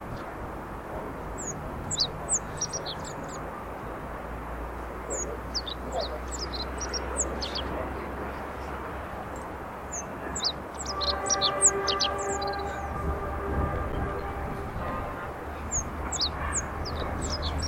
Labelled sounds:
Godlewski's Bunting (Emberiza godlewskii)
- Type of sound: song
- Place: Xining, Qinghai, China
- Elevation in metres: 2600
- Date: 2014-07-01 14:30